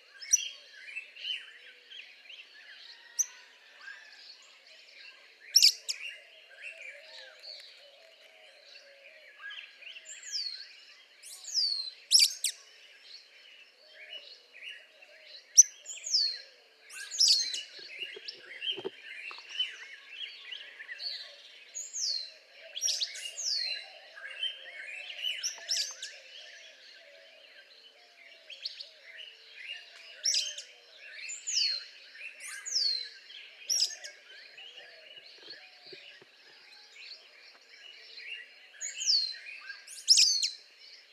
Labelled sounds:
Sulphur-bellied Flycatcher (Myiodynastes luteiventris)
- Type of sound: call